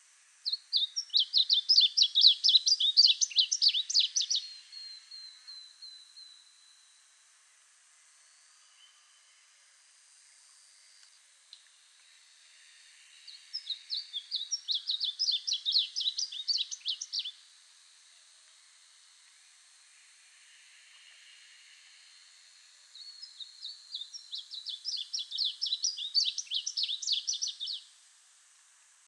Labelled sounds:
Varied Bunting (Passerina versicolor)